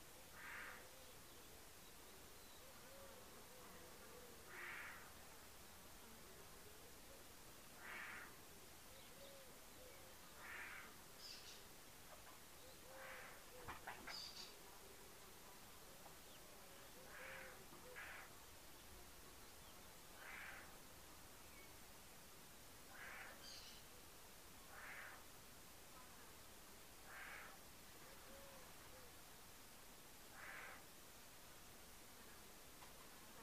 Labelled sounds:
Lesser Kestrel (Falco naumanni)